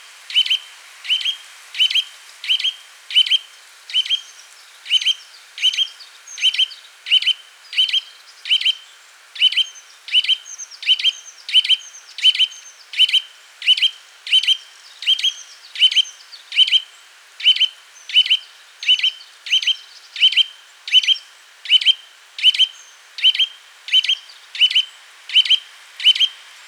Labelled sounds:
Eurasian Nuthatch (Sitta europaea)